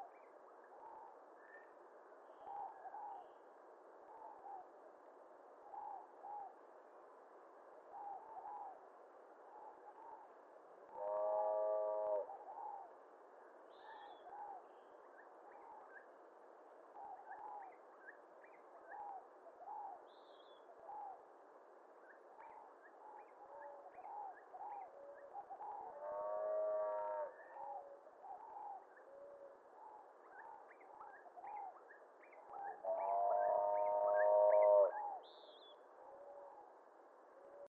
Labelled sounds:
Inca Dove (Columbina inca)
- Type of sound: song